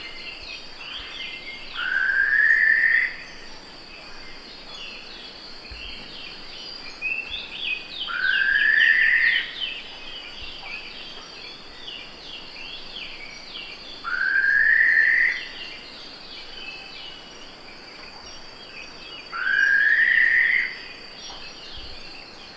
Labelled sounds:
Black-faced Pitta (Pitta anerythra)
- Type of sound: song